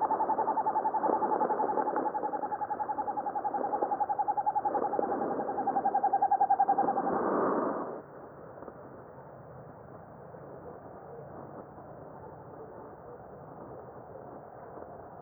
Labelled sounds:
Yungas Screech Owl (Megascops hoyi)
- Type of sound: call